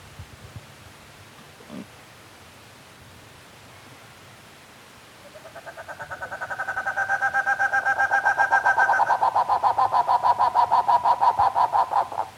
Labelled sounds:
Long-tufted Screech Owl (Megascops sanctaecatarinae)
- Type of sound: song